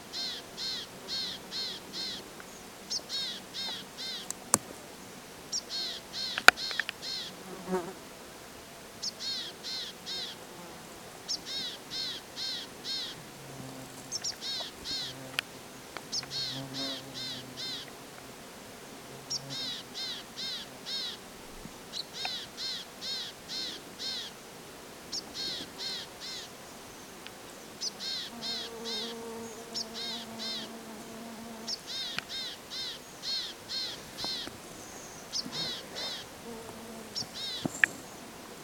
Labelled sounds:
Grey-headed Chickadee (Poecile cinctus)
- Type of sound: call